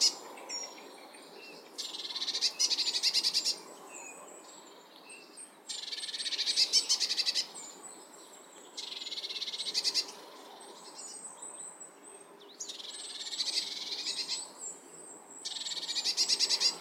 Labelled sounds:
Eurasian Blue Tit (Cyanistes caeruleus)
- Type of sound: alarm call